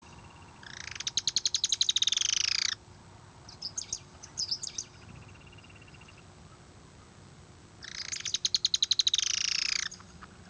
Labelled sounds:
Curve-billed Reedhaunter (Limnornis curvirostris)
- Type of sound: song
- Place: Colônia Z3 - Pelotas, Rio Grande do Sul, Brazil
- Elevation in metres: 0
- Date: 2008-08-09 09:12